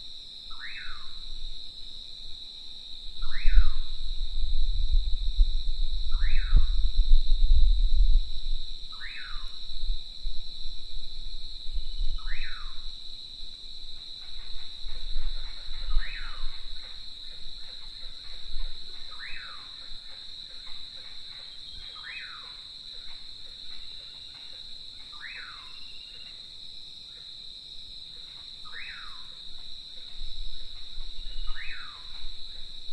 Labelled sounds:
Pauraque (Nyctidromus albicollis)
- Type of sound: song